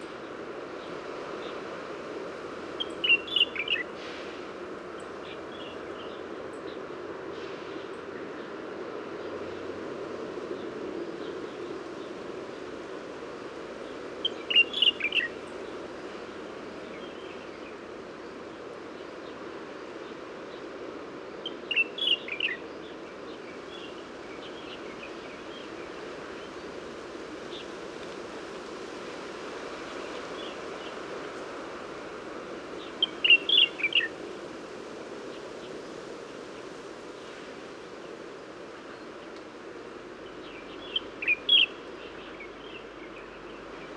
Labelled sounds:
Light-vented Bulbul (Pycnonotus sinensis)
- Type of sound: song